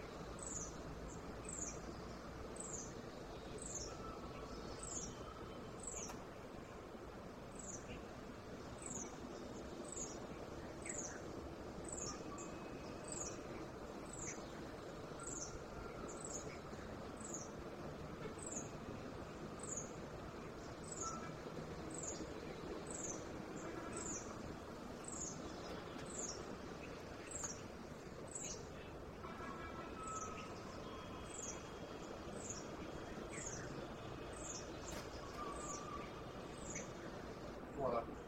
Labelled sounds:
Pale-billed Flowerpecker (Dicaeum erythrorhynchos)
- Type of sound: call